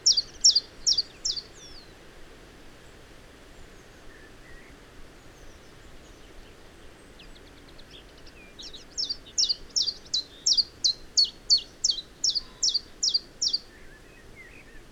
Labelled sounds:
Common Chiffchaff (Phylloscopus collybita)
- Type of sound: song